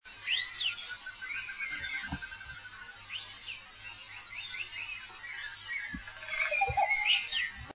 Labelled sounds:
Long-tailed Tyrant (Colonia colonus)
- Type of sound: call
- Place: Camp Site Sepriato2, Cusco, coordinates-11.49, -72.47, Peru
- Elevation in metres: 400
- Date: 2007-07-19 09:30